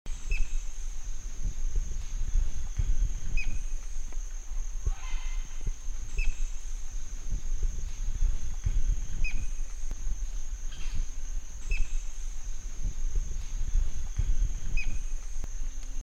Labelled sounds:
Blue-necked Jacamar (Galbula cyanicollis)
- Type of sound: call
- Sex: male
- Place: Itaituba, Para, Brazil
- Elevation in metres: 180
- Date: 2011-12-03 09:30